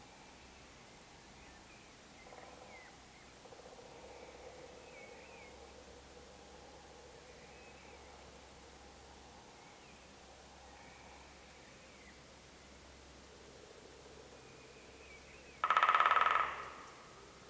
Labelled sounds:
Great Spotted Woodpecker (Dendrocopos major)
- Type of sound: drumming